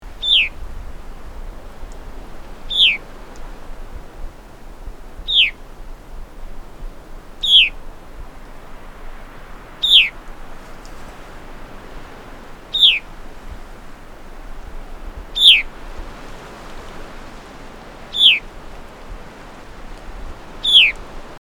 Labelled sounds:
Bicknell's Thrush (Catharus bicknelli)
- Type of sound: call
- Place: Jefferson Notch, Coos Co., New Hampshire, United States
- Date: 2008-06-24 19:00